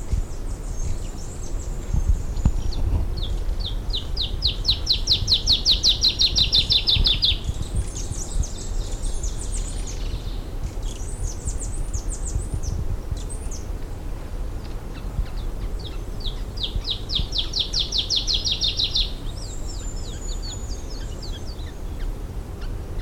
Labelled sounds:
Black-crested Warbler (Myiothlypis nigrocristata)